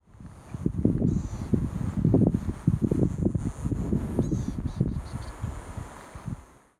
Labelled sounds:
Black-tailed Gnatcatcher (Polioptila melanura)
- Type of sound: call
- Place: Salton Sea NWR headquarters, California, United States
- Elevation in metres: -70
- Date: 2019-09-20 11:54
- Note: natural vocalization in mesquite bush on a windy day